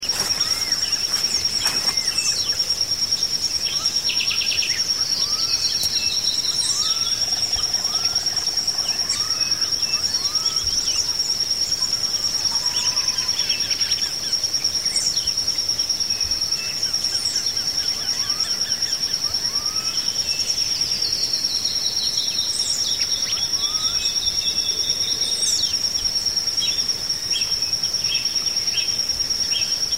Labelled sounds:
Masked Yellowthroat (Geothlypis aequinoctialis)
- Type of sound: call
- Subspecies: aequinoctialis
- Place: Paragominas, PA, Brazil, Bacia 100
- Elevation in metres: 100
- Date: 2010-09-09 06:05